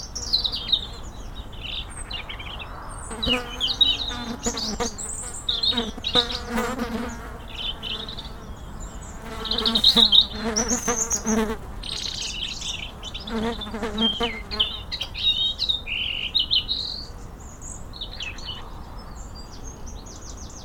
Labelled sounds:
European Robin (Erithacus rubecula)